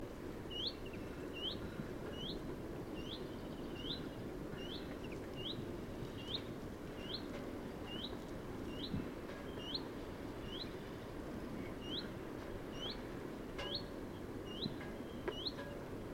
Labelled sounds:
Willow Warbler (Phylloscopus trochilus)
- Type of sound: call
- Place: Landsort, Sweden
- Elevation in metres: 15
- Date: 2012-05-05
- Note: Calling on passage